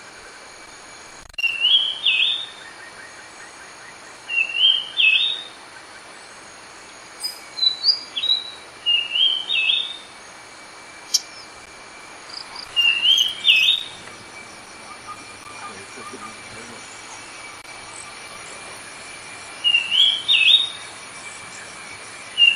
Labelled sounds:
White-chested Babbler (Pellorneum rostratum)